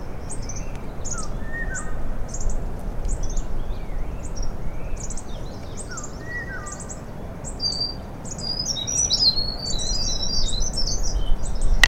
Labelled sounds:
Himalayan Shortwing (Brachypteryx cruralis)
- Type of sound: immature male? song